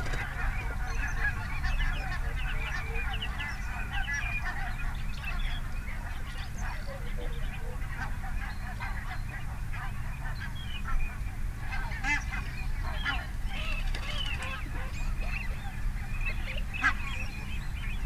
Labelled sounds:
Barnacle Goose (Branta leucopsis)